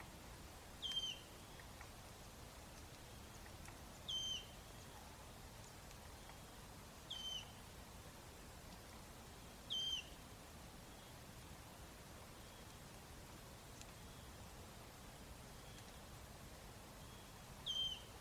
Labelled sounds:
Wood Warbler (Phylloscopus sibilatrix)
- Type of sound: call